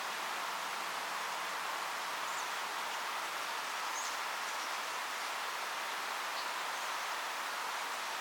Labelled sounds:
Hawfinch (Coccothraustes coccothraustes)
- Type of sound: flight call
- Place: West Ealing, Greater London, England, United Kingdom
- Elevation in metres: 40
- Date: 2020-10-06 07:23